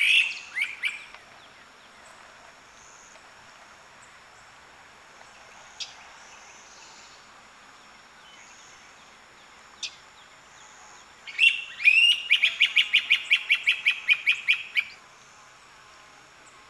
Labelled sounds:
Great Crested Flycatcher (Myiarchus crinitus)
- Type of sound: call